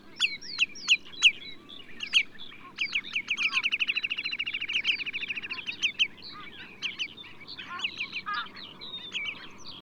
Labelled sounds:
Common Redshank (Tringa totanus)
- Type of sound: flight call
- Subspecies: ussuriensis
- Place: Tsagaan Nuur, Mongolia
- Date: 2013-06-09